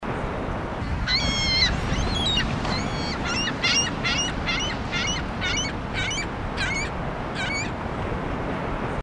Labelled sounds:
Ring-billed Gull (Larus delawarensis)
- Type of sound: call
- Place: Long Beach, Long Island, New York, United States
- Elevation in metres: 0
- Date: 2014-08-09 07:30
- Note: habitat: shore line, city beach under airport landing route behaviour: two birds were fighting over food